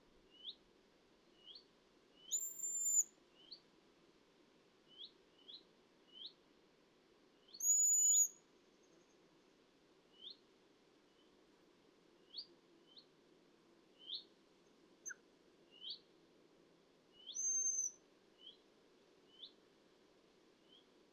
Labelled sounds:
Eurasian Pygmy Owl (Glaucidium passerinum)
- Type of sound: begging call
- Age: juvenile
- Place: Kostnadskroken, Tibro Municipality, Västra Götalands län, Sweden
- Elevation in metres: 150
- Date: 2021-07-12 15:00